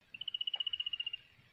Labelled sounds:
Brubru (Nilaus afer)
- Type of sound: song
- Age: adult
- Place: Road past Amboseli sopa lodge, Amboseli Np, Kenya
- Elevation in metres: 1300
- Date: 2020-11-06 9:47